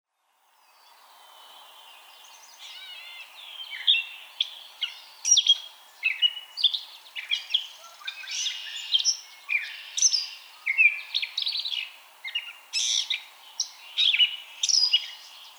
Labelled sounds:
Grey Catbird (Dumetella carolinensis)
- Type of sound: song
- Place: George Montgomery Sanctuary, Brome-Missisquoi, Québec, Canada
- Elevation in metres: 70
- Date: 2014-05-18 07:00
- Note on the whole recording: One individual singing with another one (apparently silent) down in the brush. Habitat: Open woods near a marsh